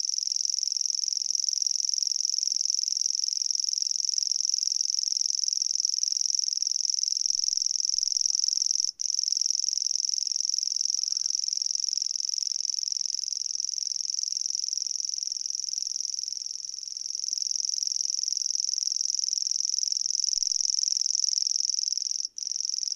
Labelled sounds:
Common Grasshopper Warbler (Locustella naevia)
- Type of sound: song